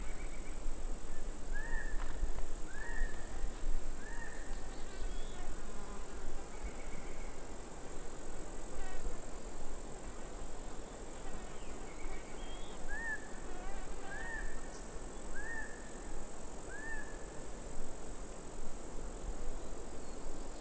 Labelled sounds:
California Quail (Callipepla californica)
- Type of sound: call
- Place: Antelope Valley, Sierra County, California, United States
- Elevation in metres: 1500
- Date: 2012-06-21 10:19
- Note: From ridge on other side of the valley from my position, >300m away. Repeated short wails